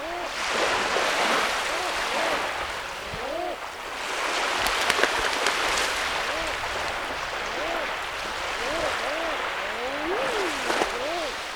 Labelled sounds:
Common Eider (Somateria mollissima)
- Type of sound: song